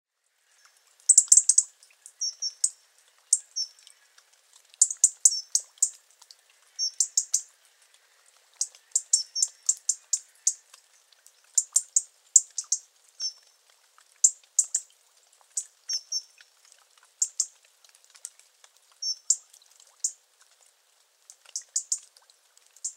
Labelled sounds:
European Robin (Erithacus rubecula)
- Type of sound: call
- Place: Lümanda vald, Saaremaa, Estonia
- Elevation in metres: 0
- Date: 2017-10-08 13:31